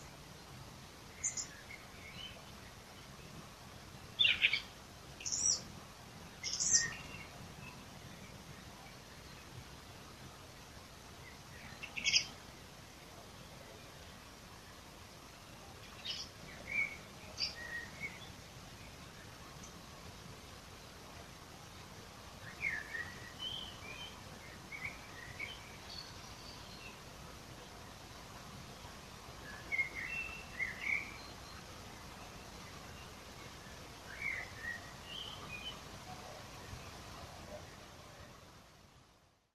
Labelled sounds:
Song Thrush (Turdus philomelos)